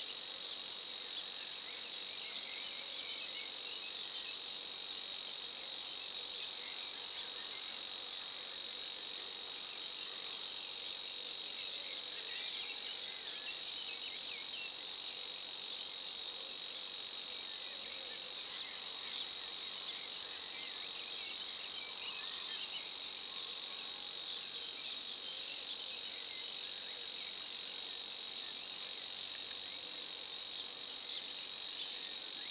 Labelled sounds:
Savi's Warbler (Locustella luscinioides)